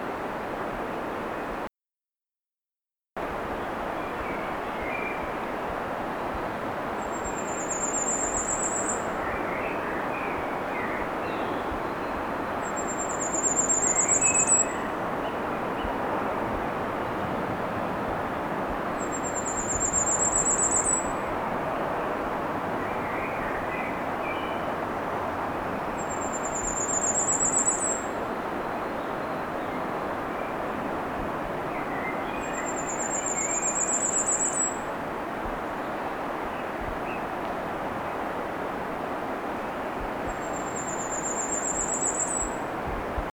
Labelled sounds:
Common Firecrest (Regulus ignicapilla)
- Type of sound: song